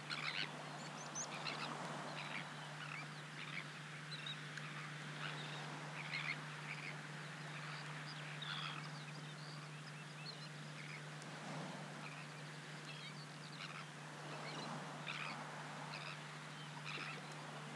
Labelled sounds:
Sandwich Tern (Thalasseus sandvicensis)
- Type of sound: flight call